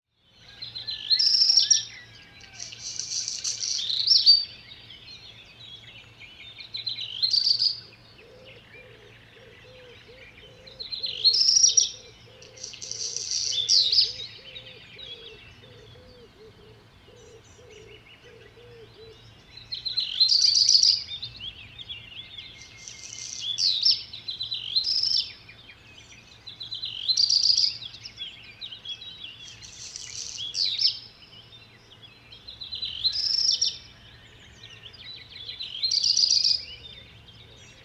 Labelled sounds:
Black Redstart (Phoenicurus ochruros)
- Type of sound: song
- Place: Cordes-sur-Ciel, Tarn, Occitanie, France
- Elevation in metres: 280
- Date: 2022-05-26 06:05